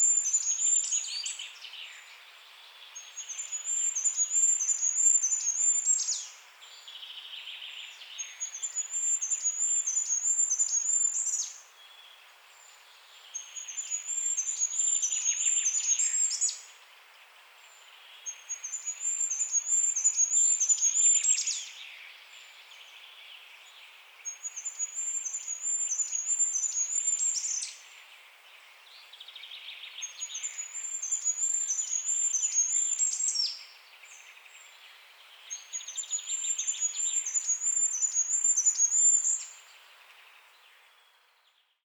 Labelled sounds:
Goldcrest (Regulus regulus)
- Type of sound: song